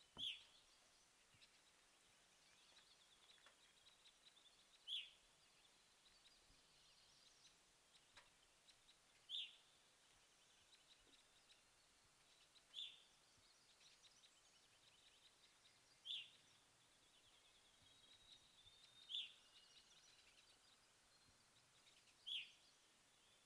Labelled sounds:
Evening Grosbeak (Hesperiphona vespertina)
- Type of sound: call